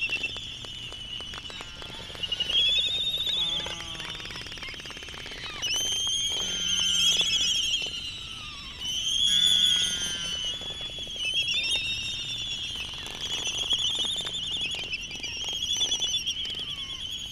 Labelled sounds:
Laysan Albatross (Phoebastria immutabilis)